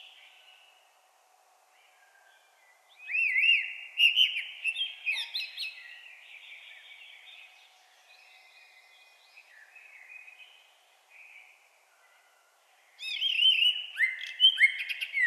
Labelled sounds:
Chinese Blackbird (Turdus mandarinus)